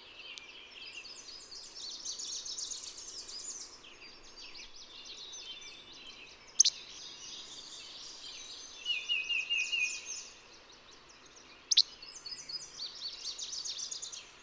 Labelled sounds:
Least Flycatcher (Empidonax minimus)
- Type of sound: song